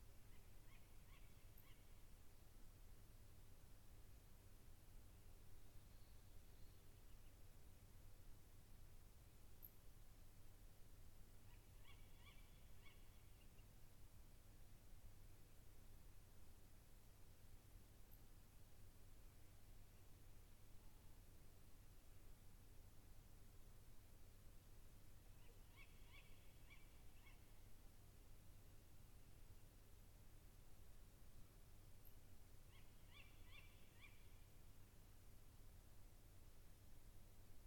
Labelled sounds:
Tawny Owl (Strix aluco)